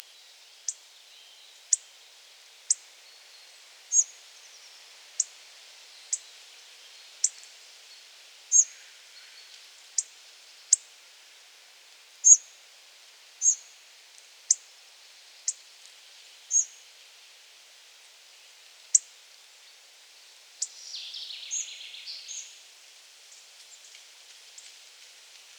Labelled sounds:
Hawfinch (Coccothraustes coccothraustes)
- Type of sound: call, song
- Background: Hawfinch (Coccothraustes coccothraustes)
- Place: Hesse (near Bad Vilbel), Darmstadt, Hessen, Germany
- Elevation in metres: 150
- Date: 2021-03-05 10:30